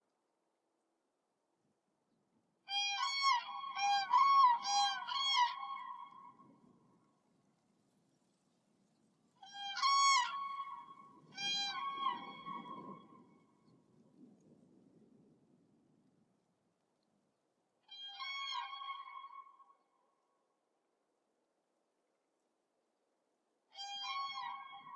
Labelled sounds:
Common Crane (Grus grus)
- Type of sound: alarm call, call, flight call
- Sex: female, male
- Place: Gmina Płoskinia (near Piórkowo), Braniewo County, Warmian-Masurian Voivodeship, Poland
- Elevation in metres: 40
- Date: 2014-03-11 15:30